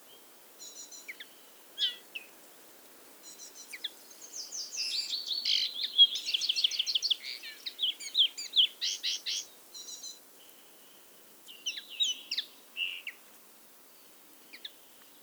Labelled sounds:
Common Linnet (Linaria cannabina)